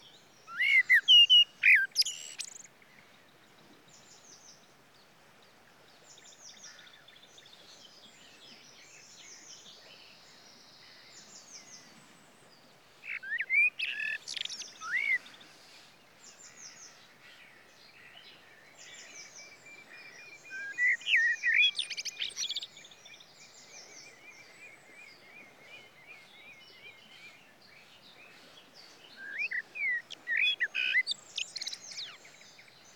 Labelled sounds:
Common Blackbird (Turdus merula)
- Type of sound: song
- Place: Lummelunda, Gotland, Sweden
- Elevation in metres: 0
- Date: 2015-05-28 04:26
- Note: Song from a tree close to the seashore